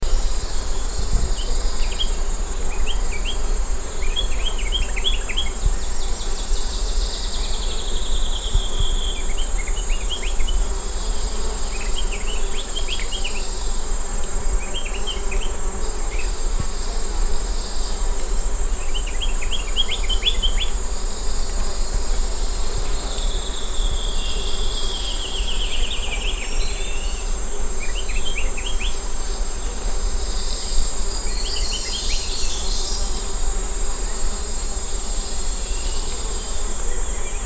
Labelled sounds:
Dark Newtonia (Newtonia amphichroa)
- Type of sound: song
- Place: Bemanevika, Bealanana District, Mahajanga Province, Madagascar
- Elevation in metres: 1600
- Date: 2020-11-30 09:35